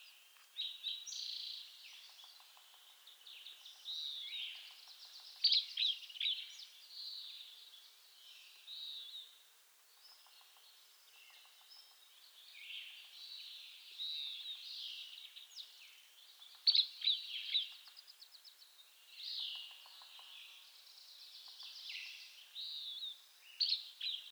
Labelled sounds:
Buff-breasted Flycatcher (Empidonax fulvifrons)